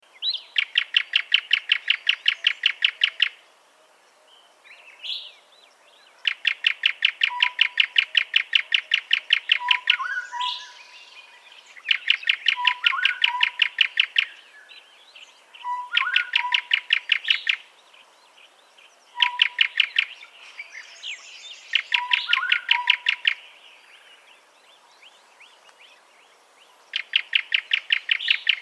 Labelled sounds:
Rudd's Apalis (Apalis ruddi)
- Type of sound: song
- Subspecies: fumosa
- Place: Mkhuze Game Reserve, Kwazulu-Natal, South Africa
- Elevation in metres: 120
- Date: 2019-11-05 16:10